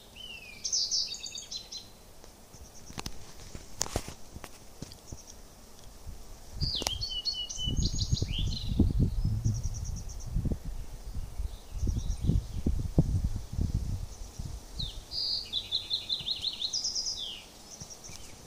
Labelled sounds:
Slate-colored Fox Sparrow (Passerella schistacea)